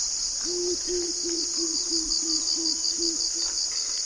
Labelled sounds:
Spectacled Imperial Pigeon (Ducula perspicillata)
- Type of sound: song
- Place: Weda, Central Halmahera, North Maluku, Indonesia
- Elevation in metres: 80
- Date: 2014-09-23 09:30